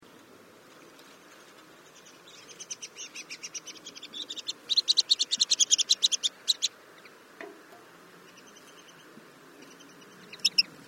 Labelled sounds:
Common Linnet (Linaria cannabina)
- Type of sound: call, flight call
- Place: Bagà, el Berguedà, Catalunya, Spain
- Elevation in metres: 800
- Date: 2022-05-22 10:30